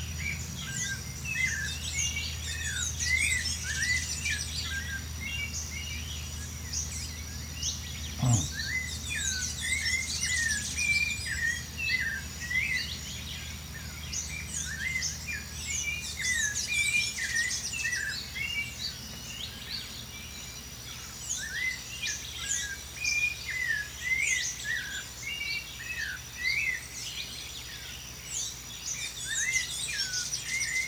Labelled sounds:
Dagua Thrush (Turdus daguae)
- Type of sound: song